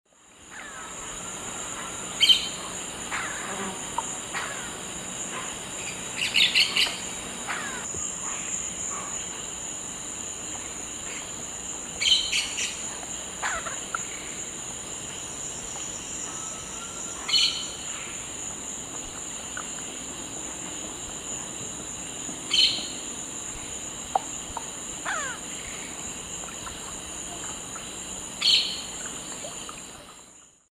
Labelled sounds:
Cobalt-winged Parakeet (Brotogeris cyanoptera)
- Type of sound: call
- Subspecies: cyanoptera
- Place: Sucumbíos: 'La Selva Jungle Lodge', n bank Río Napo, Ecuador
- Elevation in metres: 220
- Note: Moore et al. 2013: Bird Sounds of Ecuador DVD Perched birds